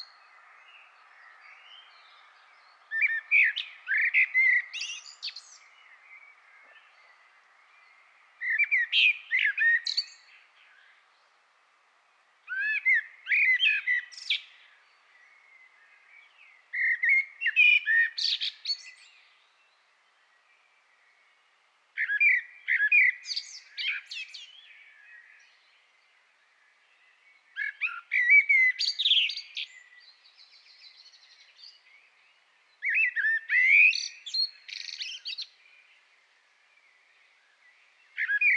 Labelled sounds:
Common Blackbird (Turdus merula)
- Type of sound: song